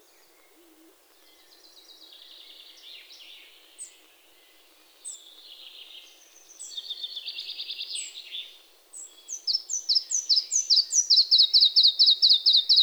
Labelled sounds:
Red-breasted Flycatcher (Ficedula parva)
- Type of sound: song